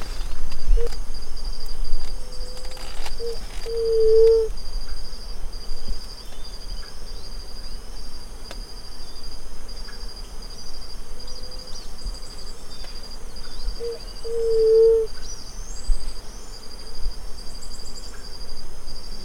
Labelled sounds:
White-tipped Dove (Leptotila verreauxi)
- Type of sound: song